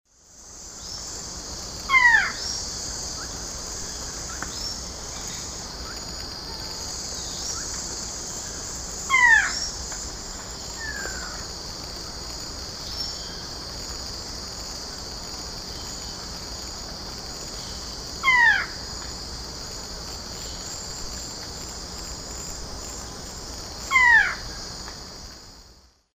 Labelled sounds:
Plain-winged Antshrike (Thamnophilus schistaceus)
- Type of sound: call
- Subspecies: capitalis
- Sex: female
- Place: Sucumbíos: 'La Selva Jungle Lodge', n bank Río Napo, Ecuador
- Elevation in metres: 220